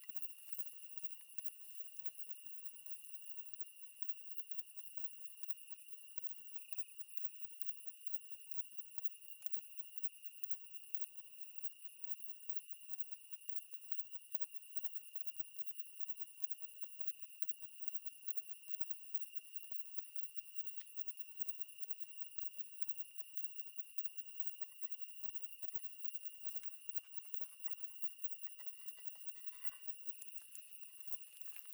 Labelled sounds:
Spiny-legged Bush-cricket (Antaxius spinibrachius)
- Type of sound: calling song
- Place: Arrondissement de Château-Gontier (near Renazé), Mayenne, Pays de la Loire, France
- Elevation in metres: 60
- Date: 2023-08-10 23:30